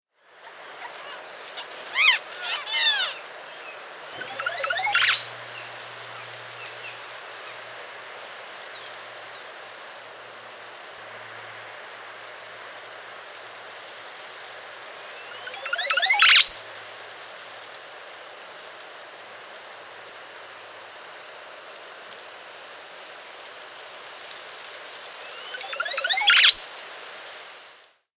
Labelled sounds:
Montezuma Oropendola (Psarocolius montezuma)
- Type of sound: song
- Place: area around Kiri lodge near Tapantí NP, Cartago, Costa Rica
- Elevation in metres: 1200
- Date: 2010-03-16 10:30